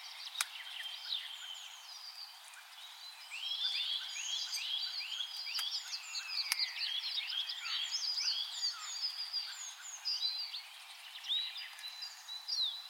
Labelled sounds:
Eurasian Jay (Garrulus glandarius)